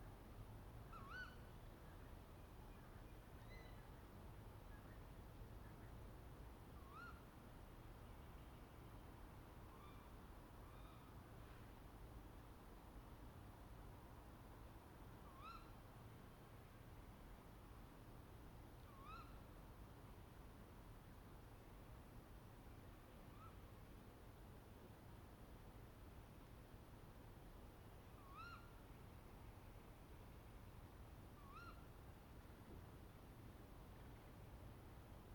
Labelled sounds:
Tawny Owl (Strix aluco)
- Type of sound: call